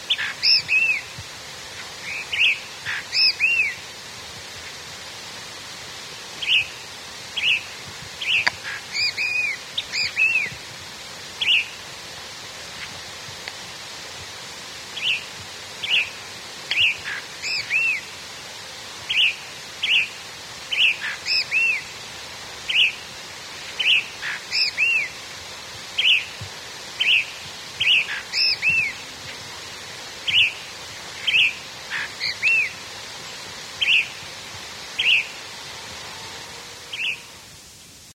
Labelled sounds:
Chilean Elaenia (Elaenia chilensis)
- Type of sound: dawn song